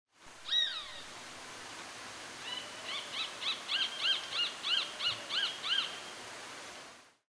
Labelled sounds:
Roadside Hawk (Rupornis magnirostris)
- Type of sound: Call
- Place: Sabanitas, Inirida, Guainia, Colombia
- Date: 2021-11-22 16:00